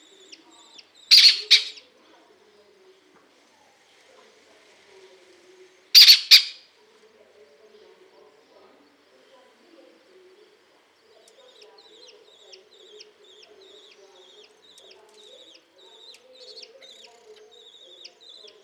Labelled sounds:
Lesser Kestrel (Falco naumanni)